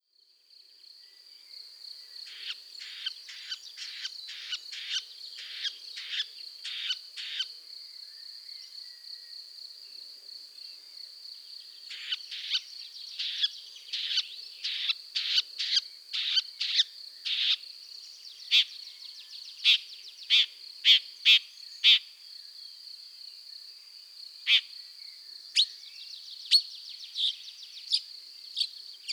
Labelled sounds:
Red-backed Shrike (Lanius collurio)
- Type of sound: call, song
- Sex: male
- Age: adult
- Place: Arnhem, Arnhem, Gelderland, Netherlands
- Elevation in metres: 50
- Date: 2021-05-13 18:20
- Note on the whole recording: This bird was mimicking all sorts of birds as Red-backed Shrikes tend to do. I noticed at least 28 species in these recordings (also see the other ones here)!!